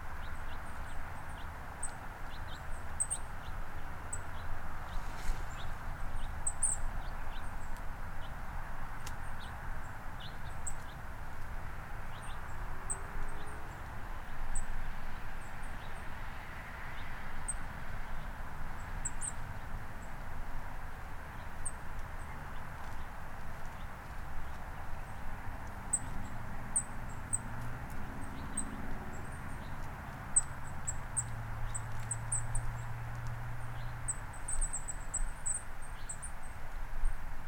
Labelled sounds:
Golden-crowned Kinglet (Regulus satrapa)